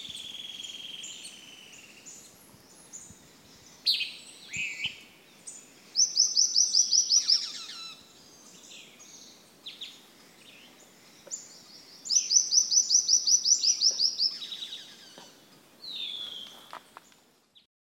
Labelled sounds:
White-browed Gnatcatcher (Polioptila bilineata)